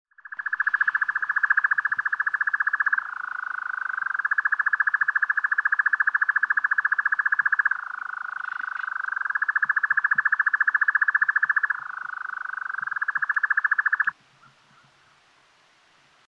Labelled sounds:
Square-tailed Nightjar (Caprimulgus fossii)
- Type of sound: song
- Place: Mutinondo Wilderness area, Northern Province, Zambia
- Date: 2016-09-12 05:00